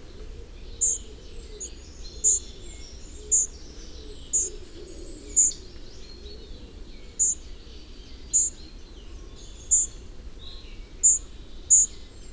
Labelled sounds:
Spotted Flycatcher (Muscicapa striata)
- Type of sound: call